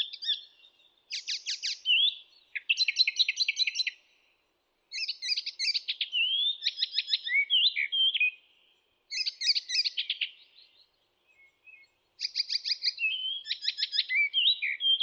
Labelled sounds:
Icterine Warbler (Hippolais icterina)
- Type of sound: song